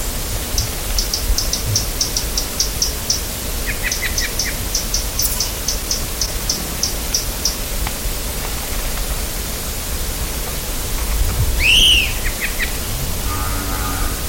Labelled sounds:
Common Tody-Flycatcher (Todirostrum cinereum)
- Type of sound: call
- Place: Morro Vermelho, Nísia Floresta, Rio Grande do Norte, Brazil
- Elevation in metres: 70
- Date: 2004-11-18 06:00